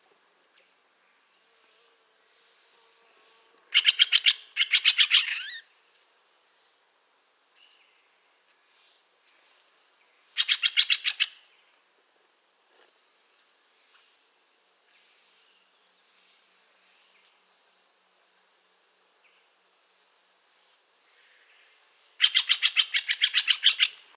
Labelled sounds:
Steller's Jay (Cyanocitta stelleri)
- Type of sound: call